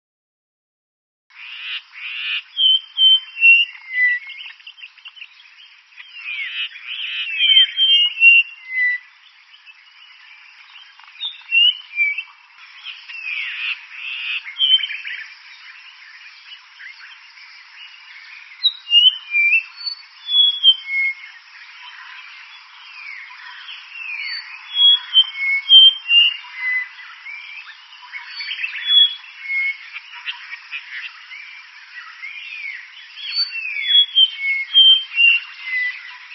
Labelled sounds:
Brown-throated Wattle-eye (Platysteira cyanea)
- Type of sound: song
- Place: Paraa, Murchinson Falls National Park, NW Uganda, Uganda
- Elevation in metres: 800
- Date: 2011-07-11 19:09
- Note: A pair of birds actively foraging in the early morning